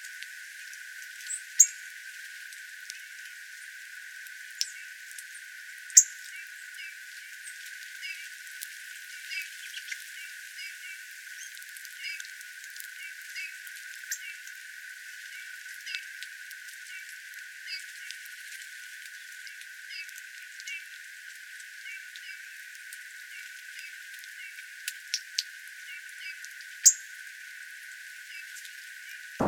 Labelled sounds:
Hawfinch (Coccothraustes coccothraustes)
- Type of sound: call